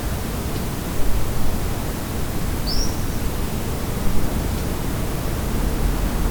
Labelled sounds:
Common Swift (Apus apus)
- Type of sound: call, nocturnal flight call
- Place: Amersfoort, Amersfoort, Utrecht, Netherlands
- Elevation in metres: 10
- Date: 2020-05-02 02:40
- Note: Night recording in garden. Apus apus calling in the middle of the night